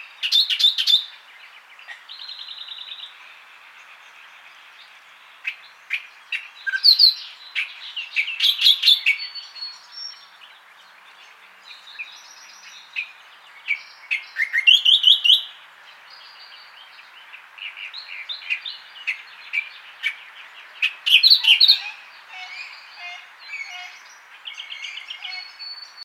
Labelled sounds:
Australian Reed Warbler (Acrocephalus australis)
- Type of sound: song